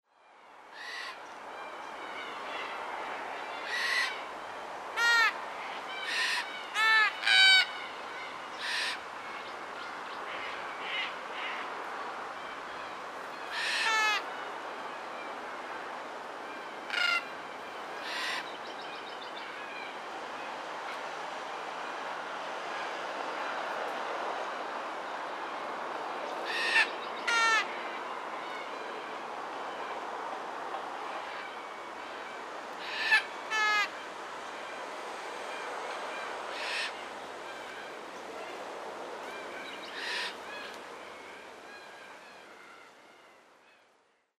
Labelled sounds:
Red-tailed Black Cockatoo (Calyptorhynchus banksii)
- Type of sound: call
- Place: Mareeba, Queensland, Australia
- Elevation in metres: 400
- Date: 2015-08-18 10:00
- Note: Group of birds sitting in tree canopy